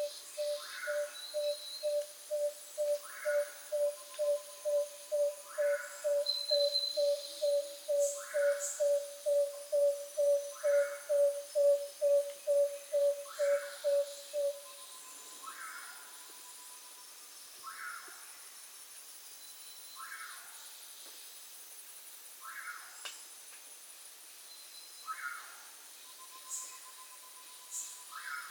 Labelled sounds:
Tawny-bellied Screech Owl (Megascops watsonii)
- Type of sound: song